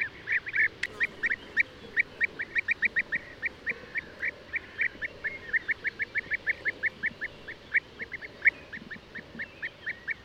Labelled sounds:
European Bee-eater (Merops apiaster)
- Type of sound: song